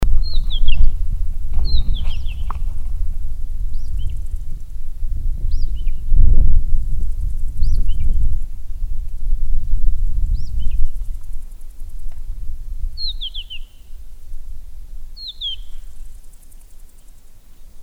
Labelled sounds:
White-browed Scrub Robin (Cercotrichas leucophrys)
- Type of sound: song
- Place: Awash NP, Oromia, Ethiopia
- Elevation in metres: 1000
- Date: 2011-11-02 09:50
- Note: Bird not seen; singing from a bush some 25 m away. My notes are inconclusive and do not suggest a species or even family